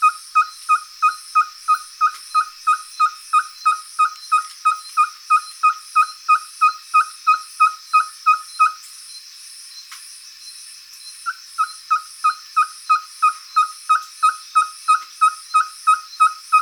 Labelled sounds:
Ferruginous Pygmy Owl (Glaucidium brasilianum)
- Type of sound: song